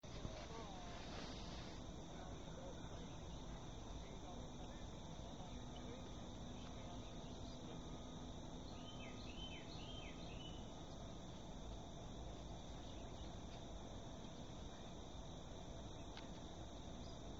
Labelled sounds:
Carolina Wren (Thryothorus ludovicianus)
- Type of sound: song
- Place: Norman, Cleveland County, Oklahoma, United States
- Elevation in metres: 340
- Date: 2019-09-04 07:50
- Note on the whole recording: Recording underwent lowpass filter (5000 Hz, 48 dB). Bird was singing ~ 2-3 meters off ground in tree. Sex unknown